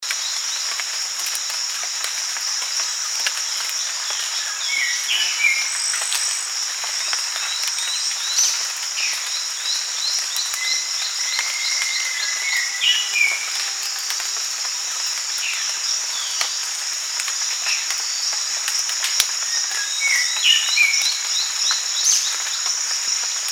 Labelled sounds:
Red-crowned Ant Tanager (Habia rubica)
- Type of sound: song
- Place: Reserva Amazonica Lodge, Madre de Dios, Peru
- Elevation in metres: 200
- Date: 2013-12-04 07:00
- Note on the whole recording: Natural song from a bird that was about 1-3m up in understory of transitional terra firme forest, part of an understory flock. Rain